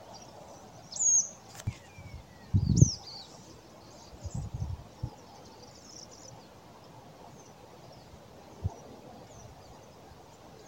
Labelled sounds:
Red-throated Pipit (Anthus cervinus)
- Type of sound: call, flight call
- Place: Divoševci, Općina Velika Kopanica, Brod-Posavina County, Croatia
- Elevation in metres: 80
- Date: 2021-10-03 09:00
- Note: Anthus cervinus and Anthus pratensis mixed flock foraging on river bank; migration